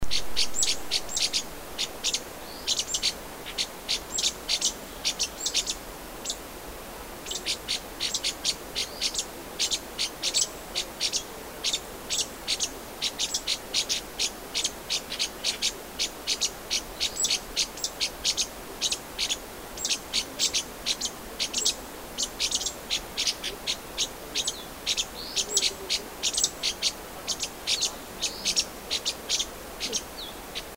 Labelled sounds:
Streaked Laughingthrush (Trochalopteron lineatum)
- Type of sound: call
- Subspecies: lineatum
- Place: Jungle Lore Birding Lodge, Pangot, Uttarakhand, India
- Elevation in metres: 2200
- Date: 2011-03-02
- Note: Several birds foraging through the brush next to our cottage